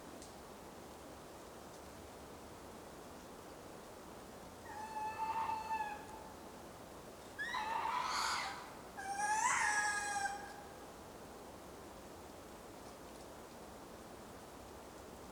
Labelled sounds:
Tawny Owl (Strix aluco)